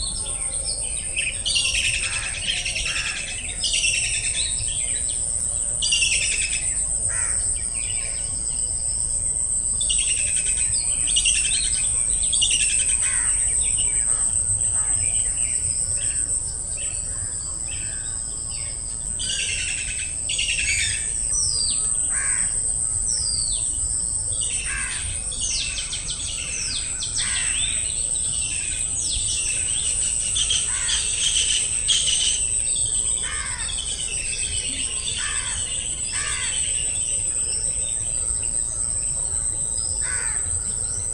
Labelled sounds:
White-throated Kingfisher (Halcyon smyrnensis)
- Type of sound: call
- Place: IIT Madras, Chennai, Tamil Nadu, India
- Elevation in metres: 10
- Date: 2015-10-10 06:30